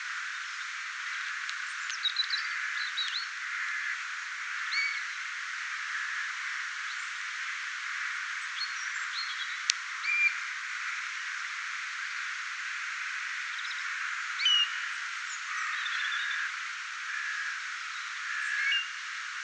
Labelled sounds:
European Golden Plover (Pluvialis apricaria)
- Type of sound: flight call
- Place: Drayton Bassett, Staffordshire, England, United Kingdom
- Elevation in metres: 70
- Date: 2022-11-03 08:30
- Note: High & low pass filters applied to isolate main species